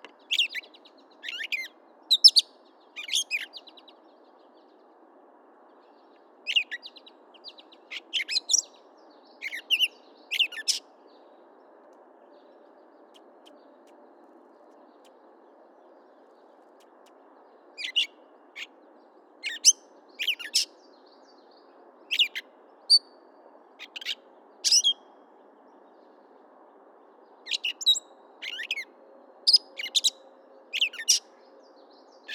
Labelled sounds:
Grey Catbird (Dumetella carolinensis)